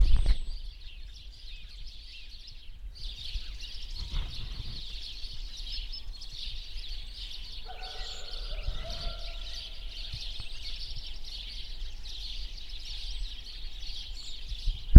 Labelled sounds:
House Sparrow (Passer domesticus)
- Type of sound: call
- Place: Gmina Rydzyna (near Tarnowa Łąka), leszczyński, wielkopolskie, Poland
- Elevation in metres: 80
- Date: 2017-03-26 06:30